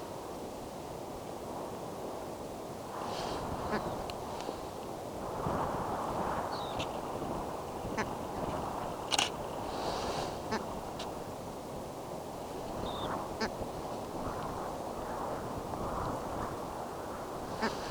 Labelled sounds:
Great Skua (Stercorarius skua)